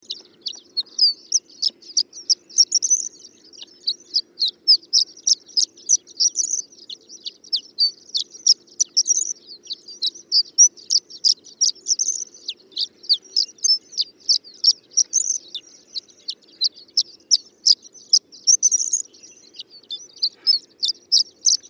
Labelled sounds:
Horned Lark (Eremophila alpestris)
- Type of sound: song
- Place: Michigan Bar Rd, Sacramento County, California, United States
- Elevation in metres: 160
- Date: 2015-04-30 05:21